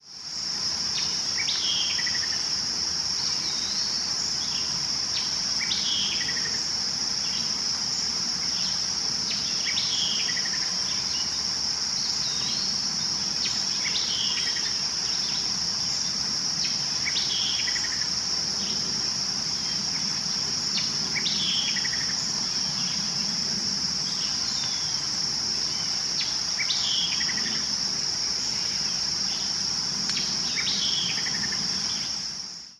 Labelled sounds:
White-eyed Vireo (Vireo griseus)
- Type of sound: song
- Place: Banffshire Preserve, Chester County, Pennsylvania, United States
- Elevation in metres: 100
- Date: 2015-09-01 08:00
- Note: Interesting song involving what sounds like a snippet of Wood Thrush at the end